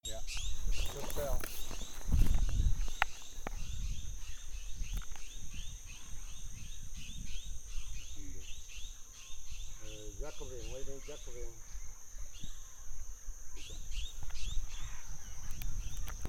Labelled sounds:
White-crowned Parrot (Pionus senilis)
- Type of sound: call
- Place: Bosque del Rio Tigre Lodge, Osa Peninsula, Costa Rica
- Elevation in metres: 80
- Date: 2020-03-05 08:00